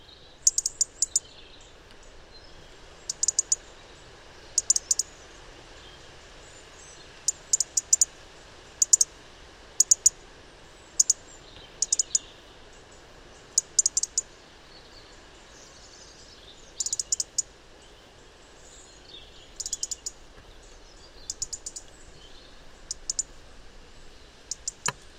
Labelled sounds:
European Robin (Erithacus rubecula)
- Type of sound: alarm call
- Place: Le Thot, Thonac, Dordogne, Aquitaine-Limousin-Poitou-Charentes, France
- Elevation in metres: 190
- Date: 2016-10-10 14:00